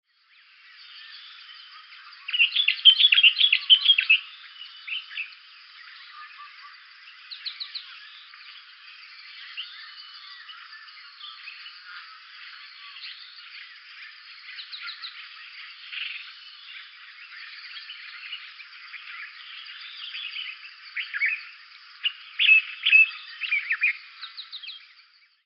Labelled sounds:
Dark-capped Bulbul (Pycnonotus tricolor)
- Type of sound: song
- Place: Gwassi Hills (western foothills), Nyanza, Kenya
- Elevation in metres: 1150
- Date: 2015-10-31 10:00
- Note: Previously misidentified as Kretschmer's Longbill